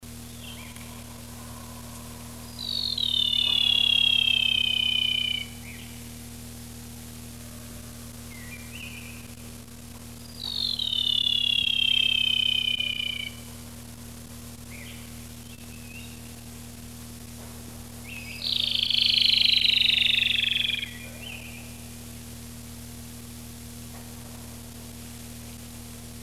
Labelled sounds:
Rufous-tailed Robin (Larvivora sibilans)
- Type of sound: song
- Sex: male
- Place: Irkutsky District, Irkutskaya oblast', Russian Federation
- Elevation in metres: 550
- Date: 1991-07-22 22:00